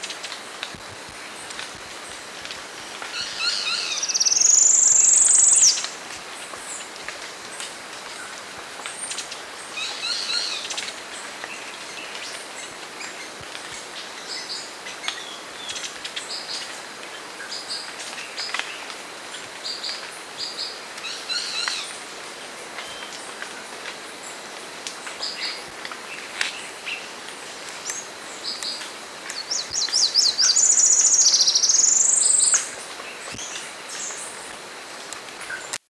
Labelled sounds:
Tropical Parula (Setophaga pitiayumi)
- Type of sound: song